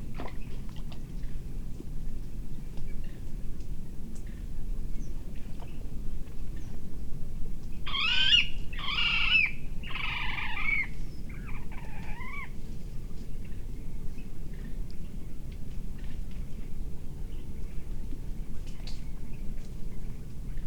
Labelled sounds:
Water Rail (Rallus aquaticus)
- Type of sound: song